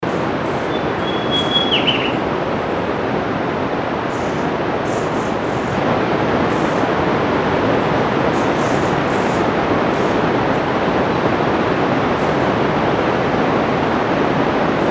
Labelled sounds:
Grey-bellied Tesia (Tesia cyaniventer)
- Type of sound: song
- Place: Rasuwa, Bagmati, Central Development Region, Nepal
- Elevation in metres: 2100
- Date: 2017-06-26 14:30
- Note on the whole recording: song in the lower tier, fern thickets